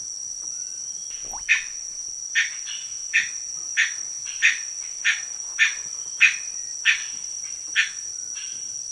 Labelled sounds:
Black-and-red Broadbill (Cymbirhynchus macrorhynchos)
- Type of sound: call, song
- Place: Lower Kinabatangan River, Sabah, Borneo, Malaysia
- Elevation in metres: 10
- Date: 2015-08-29 09:00